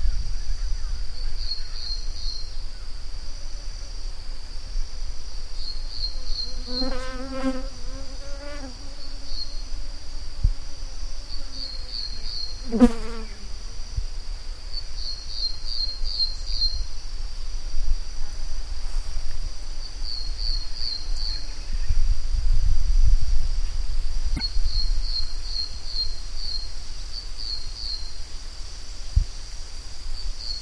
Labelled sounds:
Javan Bush Warbler (Locustella montis)
- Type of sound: song